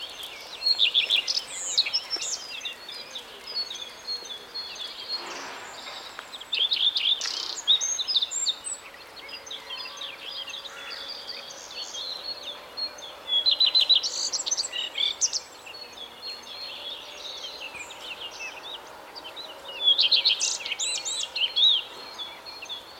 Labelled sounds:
Common Redstart (Phoenicurus phoenicurus)
- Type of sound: song
- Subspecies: phoenicurus
- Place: Riehen, Hinterengeli (near Riehen), Basel-Stadt, Basel-Stadt, Switzerland
- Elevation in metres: 300
- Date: 2022-05-03 07:45